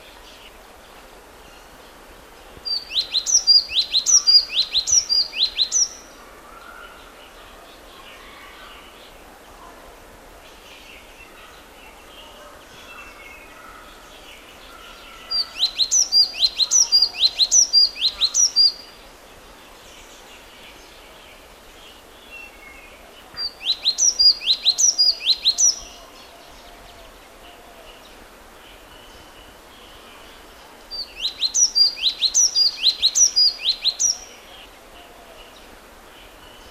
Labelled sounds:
Cinereous Tit (Parus cinereus)
- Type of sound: song
- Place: Hakgala Botanical Gardens, Sri Lanka
- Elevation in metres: 1700
- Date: 2007-03-12 10:00
- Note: One in tall conifers at upper edge of gardens